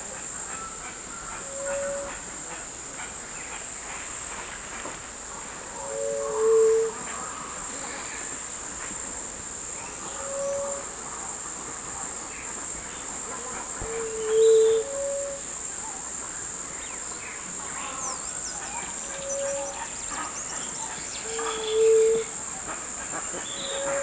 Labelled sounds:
Grey-fronted Dove (Leptotila rufaxilla)
- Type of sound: song